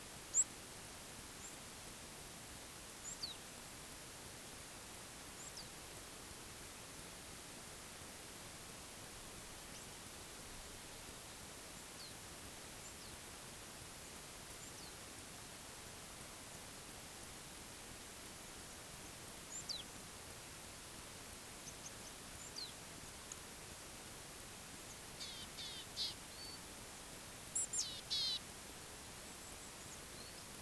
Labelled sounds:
Willow Tit (Poecile montanus)
- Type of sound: alarm call, call, thin calls, various calls
- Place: Chapelle-des-Bois, Doubs, Bourgogne-Franche-Comté, France
- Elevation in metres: 1200
- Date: 2020-12-31 08:00